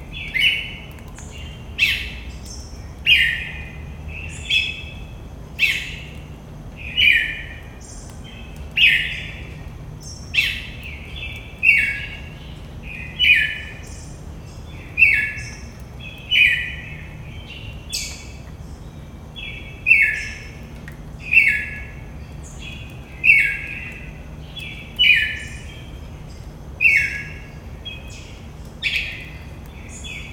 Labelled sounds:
Red-legged Thrush (Turdus plumbeus)
- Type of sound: song